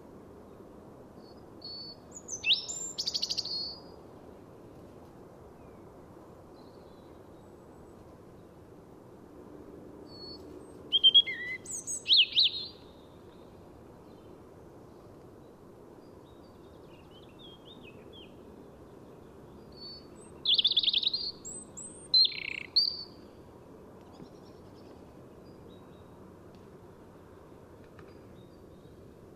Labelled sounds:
European Robin (Erithacus rubecula)
- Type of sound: song